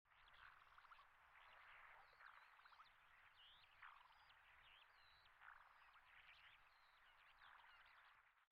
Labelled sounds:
Black-bellied Sandgrouse (Pterocles orientalis)
- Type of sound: flight call
- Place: Campo de Belchite (near Codo), Zaragoza, Aragón, Spain
- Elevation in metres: 340
- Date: 2022-04-10 8:00